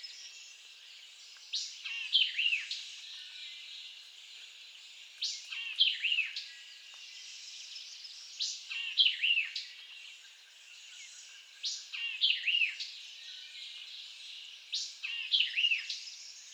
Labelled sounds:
White-eyed Vireo (Vireo griseus)
- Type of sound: dawn song